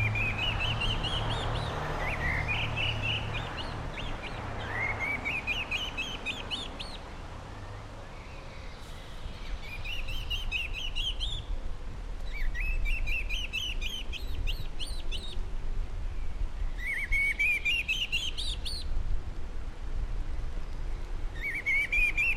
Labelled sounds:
Common Blackbird (Turdus merula)
- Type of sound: song